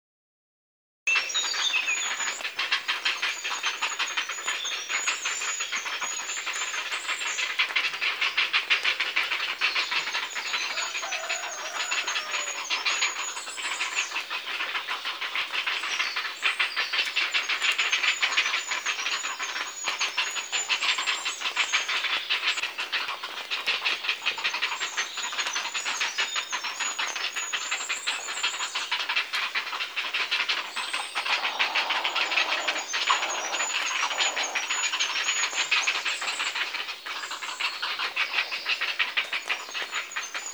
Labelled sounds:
Grey Heron (Ardea cinerea)
- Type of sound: begging call, call, calls at nest, flight call, threat call
- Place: Grünsink (near Hofstetten), Landsberg am Lech, Oberbayern, Bayern, Germany
- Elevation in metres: 650
- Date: 2015-06-14 05:02
- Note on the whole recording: A little colony (maybe at least 6 nests) in a small field wood just behind the plots of a little settlement. The nests are nearly unvisible, built in high tight pines. Beside the begging calls of the nestlings there are several gurgling and shrieking calls of the adults, more or less excited, fly calls at the end of the recording and, as I guess, typical threat calls from 3:00. Equipment: Directional mikrofone Rode NTG-3 and fieldrecorder Olympus LS-100